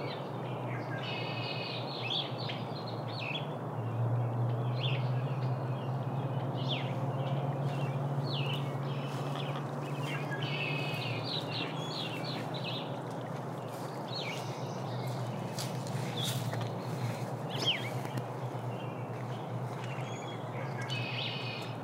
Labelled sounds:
Plumbeous Vireo (Vireo plumbeus)
- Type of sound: song